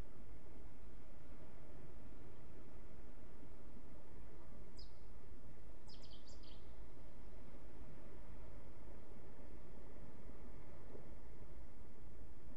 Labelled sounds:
Cetti's Warbler (Cettia cetti)
- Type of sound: song